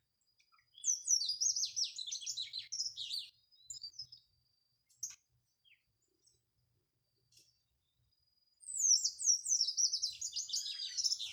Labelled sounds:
Shiny Cowbird (Molothrus bonariensis)
- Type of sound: song
- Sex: male
- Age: adult
- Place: Reserva do Setor Sítio de Recreio Caraíbas-Goiânia, Goiás, Brazil
- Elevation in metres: 750
- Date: 2023-05-21 9:00
- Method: in the hand